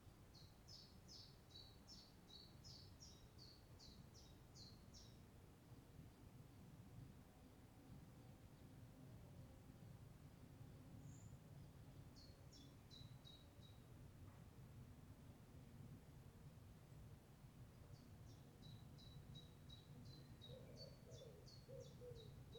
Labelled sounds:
Common Chiffchaff (Phylloscopus collybita)